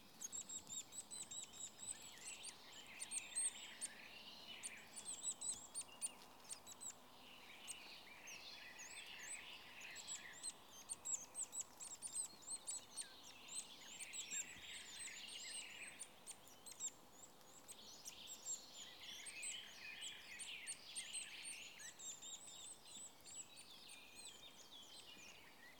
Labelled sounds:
Eurasian Nuthatch (Sitta europaea)
- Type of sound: call
- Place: Ärtsjöarna, Falun, Sweden
- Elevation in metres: 180
- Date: 2014-06-07 05:08
- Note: Calls from a group of birds moving around in the trees close to the lake